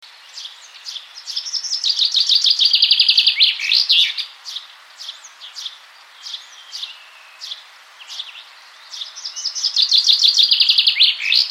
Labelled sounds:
Common Chaffinch (Fringilla coelebs)
- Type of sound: song
- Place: Lappila, Kärkölä, Finland
- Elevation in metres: 90
- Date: 2015-06-02 15:05